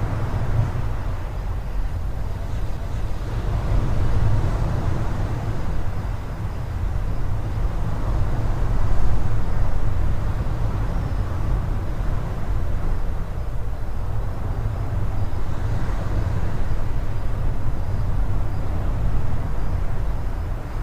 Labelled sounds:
White-rumped Swift (Apus caffer)